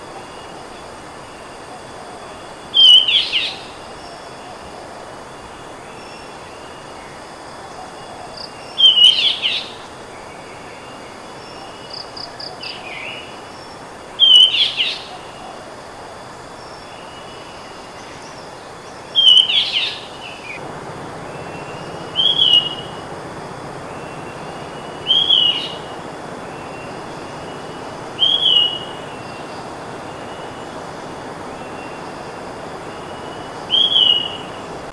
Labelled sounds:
Javan Black-capped Babbler (Pellorneum capistratum)
- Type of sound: call, song
- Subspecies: capistratum
- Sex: male
- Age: adult
- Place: Carita, West Java, Indonesia
- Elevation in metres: 240
- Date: 2016-04-09 09:30